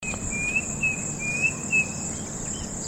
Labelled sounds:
Klaas's Cuckoo (Chrysococcyx klaas)
- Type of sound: song
- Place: Hwange, Matabeleland North, Zimbabwe
- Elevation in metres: 950
- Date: 2014-11-16 17:00